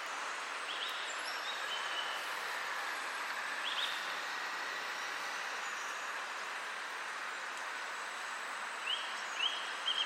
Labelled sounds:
Song Thrush (Turdus philomelos)
- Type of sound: song